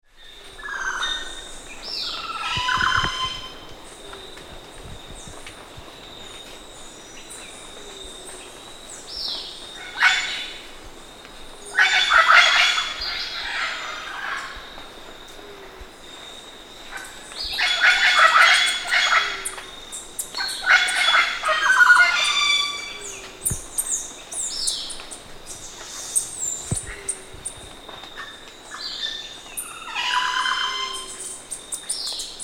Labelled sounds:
St. Vincent Amazon (Amazona guildingii)
- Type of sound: call
- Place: Vermont Nature Trail, St Vincent & Grenadines
- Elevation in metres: 485
- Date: 2010-04-13